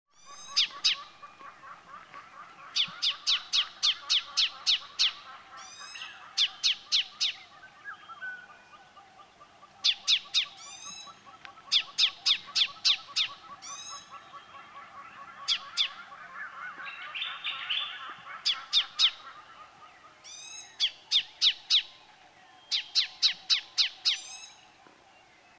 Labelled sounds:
Scarlet-chested Sunbird (Chalcomitra senegalensis)
- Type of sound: call
- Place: Kiang West, Lower River, Gambia
- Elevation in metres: 40
- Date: 2018-06-22 07:00